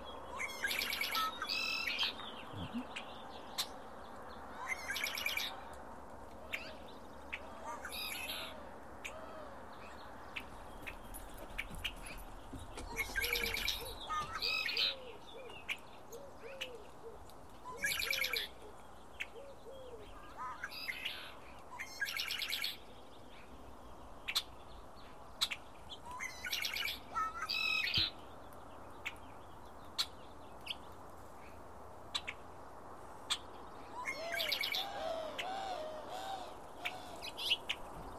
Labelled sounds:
Red-winged Blackbird (Agelaius phoeniceus)